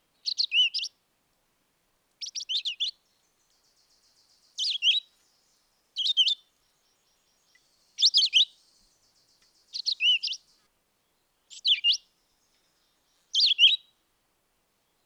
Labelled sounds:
Philadelphia Vireo (Vireo philadelphicus)
- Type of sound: song